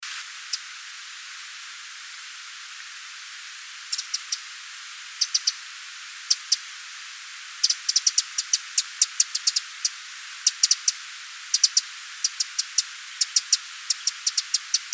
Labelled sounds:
Eurasian Wren (Troglodytes troglodytes)
- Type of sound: call
- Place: Augsburg, Siebentischwald, (Maglaue), Germany
- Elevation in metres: 500
- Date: 2015-10-23 13:00